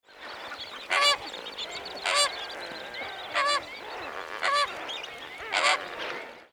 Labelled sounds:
Greater Flamingo (Phoenicopterus roseus)
- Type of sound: call
- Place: Lake Bogoria, Kenya
- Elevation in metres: 1000
- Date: 2018-11-03 09:00